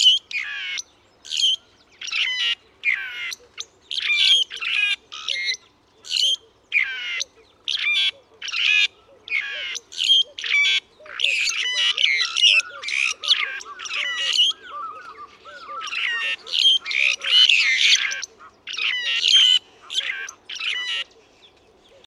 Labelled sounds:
Grey-backed Fiscal (Lanius excubitoroides)
- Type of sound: song